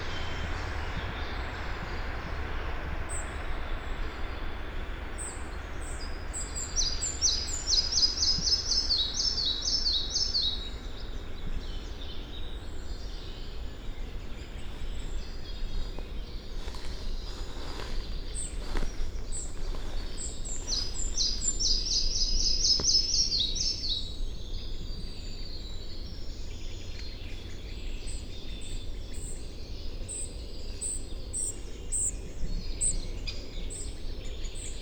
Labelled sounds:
Red-breasted Flycatcher (Ficedula parva)
- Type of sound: song
- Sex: male
- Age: adult
- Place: Viersen (near Brüggen), Düsseldorf, North Rhine-Westphalia, Germany
- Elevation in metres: 60
- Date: 2023-05-25 09:30